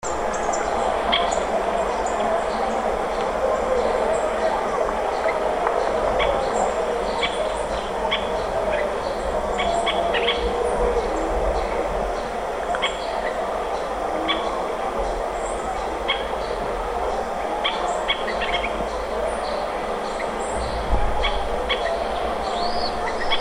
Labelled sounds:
Blue-naped Chlorophonia (Chlorophonia cyanea)
- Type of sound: song
- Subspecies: cyanea
- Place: Loja, Ecuador
- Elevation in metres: 2200
- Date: 1998-10-18 07:30
- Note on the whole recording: Argelia Park PUEAR